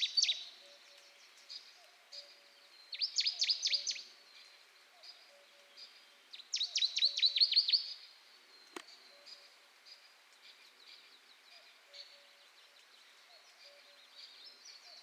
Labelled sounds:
Dusky Warbler (Phylloscopus fuscatus)
- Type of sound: song